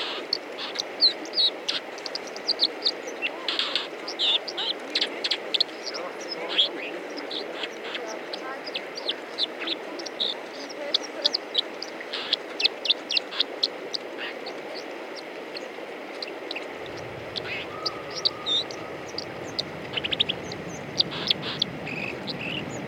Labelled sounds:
White-throated Dipper (Cinclus cinclus)
- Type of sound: song